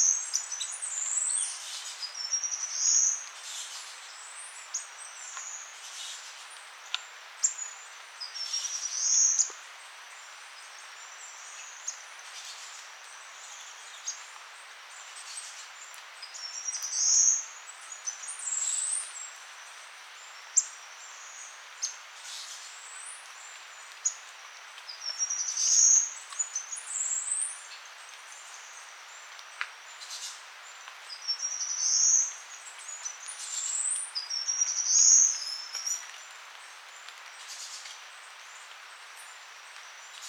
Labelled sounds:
Ochre-breasted Tanager (Chlorothraupis stolzmanni)
- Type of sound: call